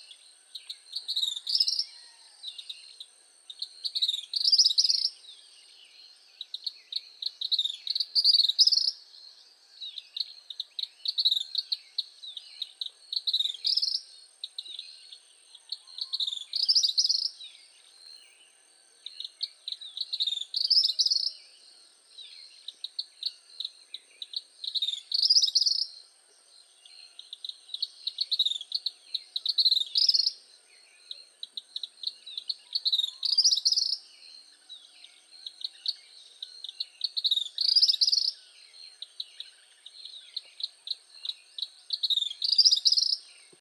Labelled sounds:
Tropical Kingbird (Tyrannus melancholicus)
- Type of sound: dawn song